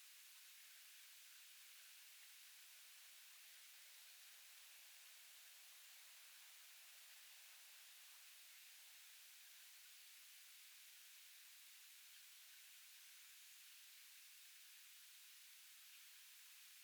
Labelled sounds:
Hazel Grouse (Tetrastes bonasia)
- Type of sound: song